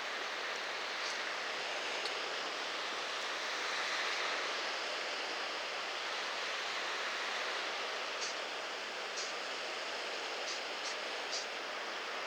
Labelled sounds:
Eurasian Reed Warbler (Acrocephalus scirpaceus)